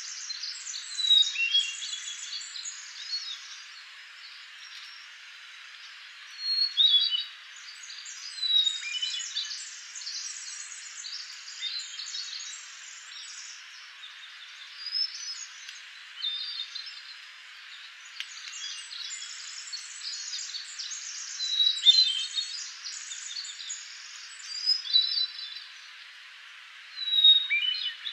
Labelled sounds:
Hermit Thrush (Catharus guttatus)
- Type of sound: song